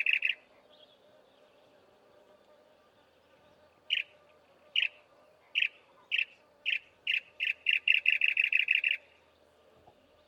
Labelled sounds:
Little Rush Warbler (Bradypterus baboecala)
- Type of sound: song